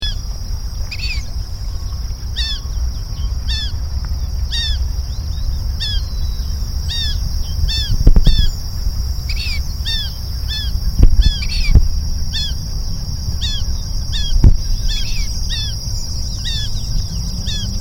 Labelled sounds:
Fulvous Whistling Duck (Dendrocygna bicolor)
- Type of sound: flight call
- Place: Tremembé, São Paulo, Brazil
- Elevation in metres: 550
- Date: 2009-12-07 08:00